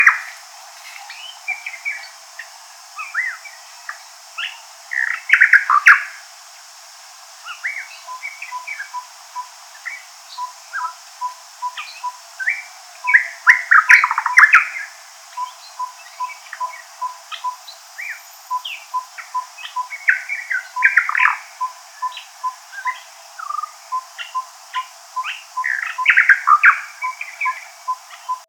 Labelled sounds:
Eastern Nicator (Nicator gularis)
- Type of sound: song
- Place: uMhlathuze Local Municipality (near Richards Bay), (South) Uthungulu DC, KwaZulu-Natal, South Africa
- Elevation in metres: 40
- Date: 2021-02-06 06:00
- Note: Calling from thick coastal bush on edge of town